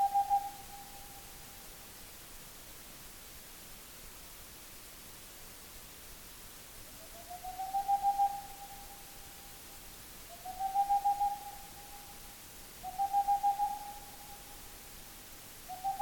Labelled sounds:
Boreal Owl (Aegolius funereus)
- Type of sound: song